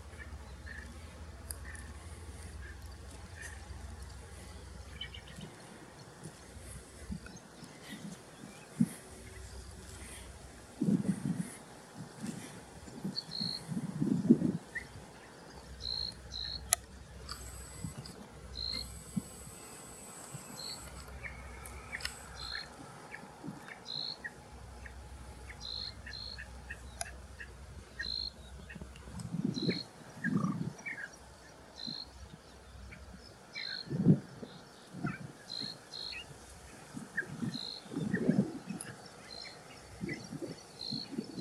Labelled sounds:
Basra Reed Warbler (Acrocephalus griseldis)
- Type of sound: song